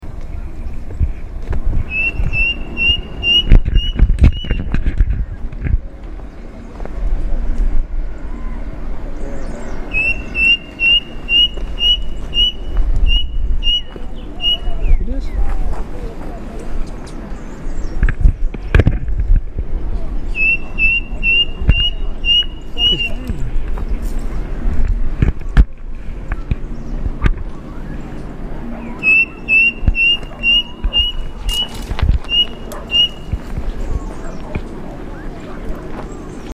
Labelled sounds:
Striped Cuckoo (Tapera naevia)
- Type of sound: long song?
- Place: Jaen, Cajamarca, Peru
- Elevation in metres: 500
- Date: 2006-09-17 17:00
- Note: Wonderful song, several singing at the time but no normal song. Compare rec 8360